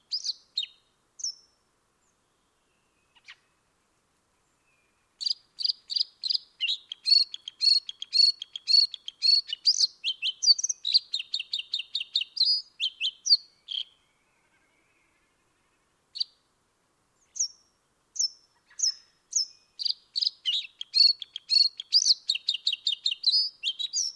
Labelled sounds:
Bluethroat (Luscinia svecica)
- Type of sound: song